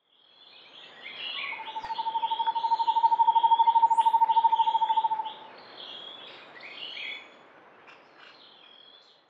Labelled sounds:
Asian Barred Owlet (Glaucidium cuculoides)
- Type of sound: song
- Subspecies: delacouri
- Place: Nahm Dong park, Ban Xiang, Luang Prabang, Laos
- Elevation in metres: 550
- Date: 2020-12-31 08:30
- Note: Probably same bird(s) as XC612196